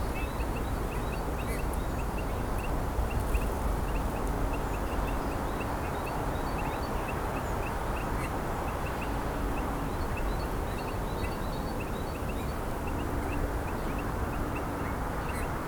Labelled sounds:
Eurasian Bullfinch (Pyrrhula pyrrhula)